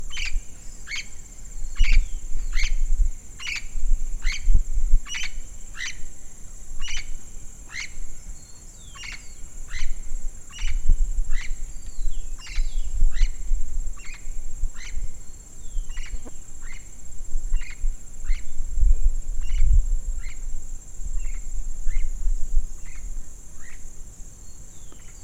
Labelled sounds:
Orange-winged Amazon (Amazona amazonica)
- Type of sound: flight call
- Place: Meta, Colombia
- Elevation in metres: 170
- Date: 2018-11-18 06:53